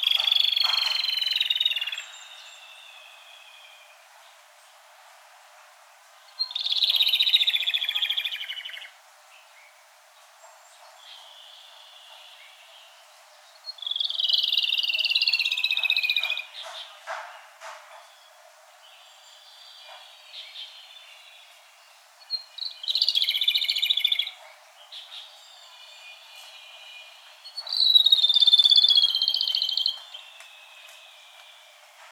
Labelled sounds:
Rufous-tailed Robin (Larvivora sibilans)
- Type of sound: song